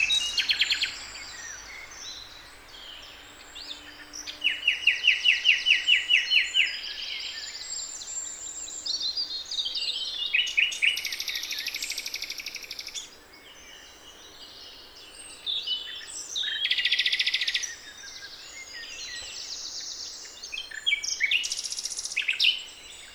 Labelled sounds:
Common Nightingale (Luscinia megarhynchos)
- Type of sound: song